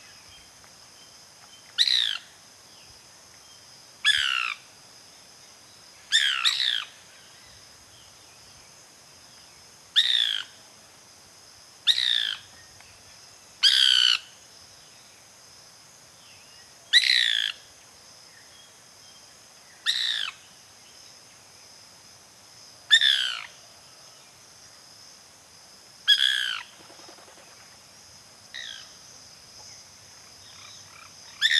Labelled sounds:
White Woodpecker (Melanerpes candidus)
- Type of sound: call